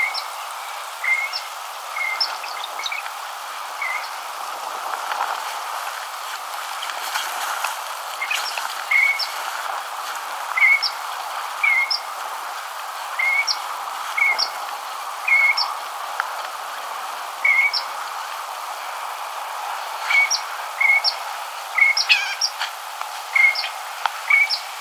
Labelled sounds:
Great Grey Shrike (Lanius excubitor)
- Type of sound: song